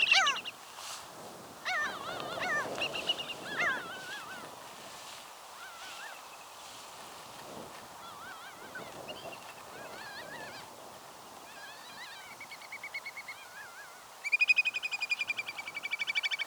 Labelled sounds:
Parasitic Jaeger (Stercorarius parasiticus)